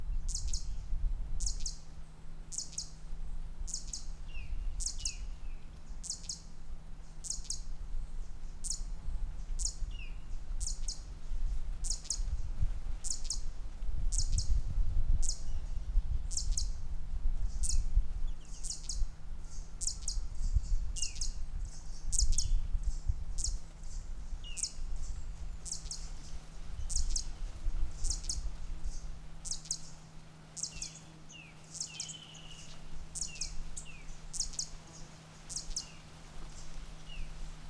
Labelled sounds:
Lesser Violetear (Colibri cyanotus)
- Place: Villamaría, Caldas, Colombia
- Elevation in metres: 2300
- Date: 2021-02-02 13:30